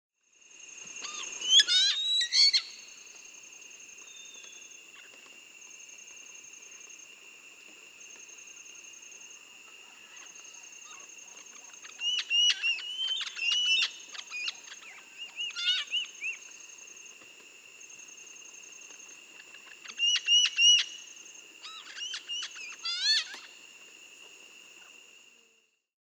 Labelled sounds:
Red-fan Parrot (Deroptyus accipitrinus)
- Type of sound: call
- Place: Mozeskreek area, W Suriname, Suriname
- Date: 2014-03-15 06:45